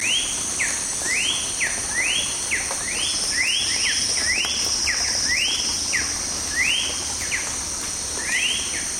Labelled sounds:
Orange-backed Troupial (Icterus croconotus)
- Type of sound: song
- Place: Orellana, Ecuador
- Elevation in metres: 280
- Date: 2014-12-05 07:00
- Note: in secondary forest